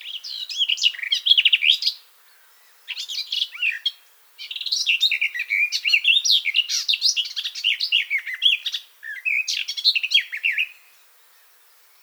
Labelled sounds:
Garden Warbler (Sylvia borin)
- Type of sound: song